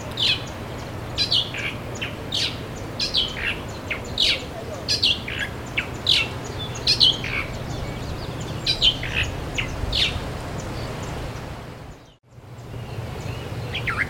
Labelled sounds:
San Cristobal Mockingbird (Mimus melanotis)
- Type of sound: song